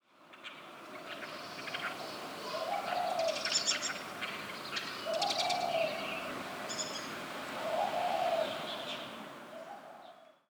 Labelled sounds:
Dusky Thrush (Turdus eunomus)
- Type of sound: call, flight call
- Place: Tianlin Community, Shanghai, China
- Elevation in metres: 10
- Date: 2022-11-15 06:29